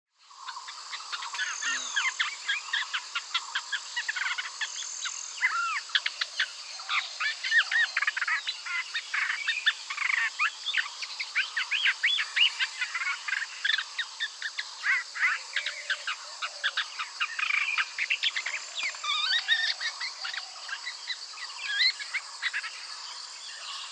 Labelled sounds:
Thick-billed Warbler (Arundinax aedon)
- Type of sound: song
- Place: River side, Nameri National Park, Assam, India
- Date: 2018-04-07 08:00